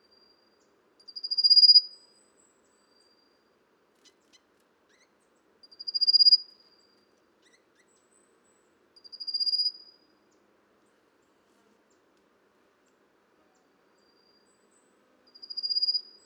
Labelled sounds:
Rufous-faced Warbler (Abroscopus albogularis)
- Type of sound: song